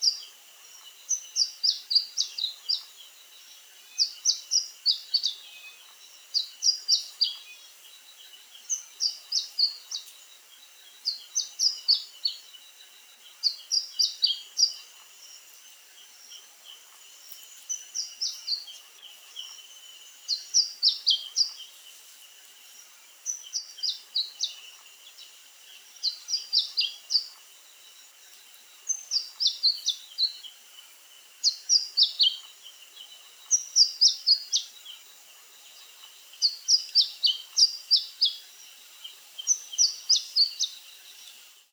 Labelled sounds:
Green-throated Sunbird (Chalcomitra rubescens)
- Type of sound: song